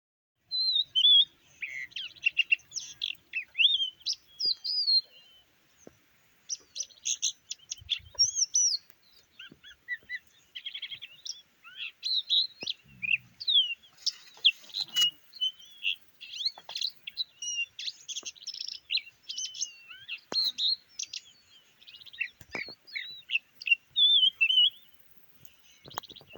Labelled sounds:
Rufous-naped Lark (Mirafra africana)
- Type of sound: mimicry/imitation, song
- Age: adult
- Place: Kogatende, Serengeti NP, Tanzania
- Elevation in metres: 1400
- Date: 2021-01-26 15:46
- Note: bird on top of a termite mound, recorded by daudi peter